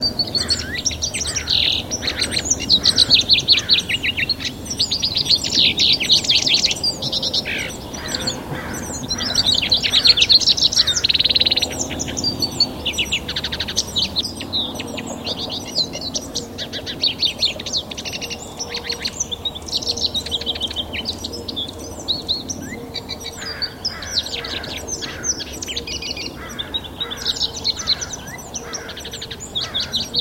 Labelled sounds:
Lawrence's Goldfinch (Spinus lawrencei)
- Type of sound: song
- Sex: male
- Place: Castaic Lagoon park, Los Angeles County, California, United States
- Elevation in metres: 360
- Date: 2016-05-07 07:52
- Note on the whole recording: Recorded in a suburban park while the bird was in a non-native pine. Equipment: Sony PCM-M10, Sennheiser ME62, and a Telinga 22 inch dish. Modifications to the file: none